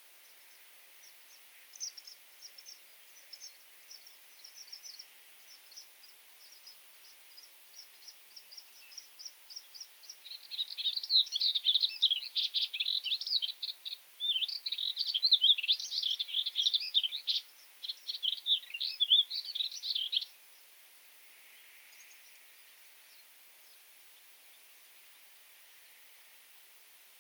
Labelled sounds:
Melodious Warbler (Hippolais polyglotta)
- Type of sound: song